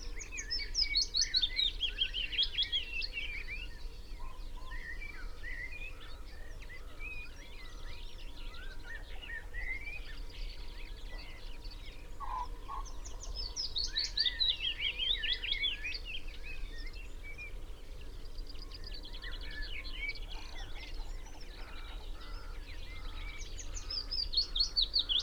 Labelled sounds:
Willow Warbler (Phylloscopus trochilus)
- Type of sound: song